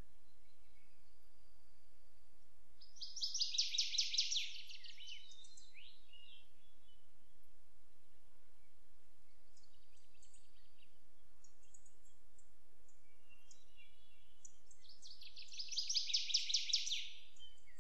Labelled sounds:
Northern Waterthrush (Parkesia noveboracensis)
- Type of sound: song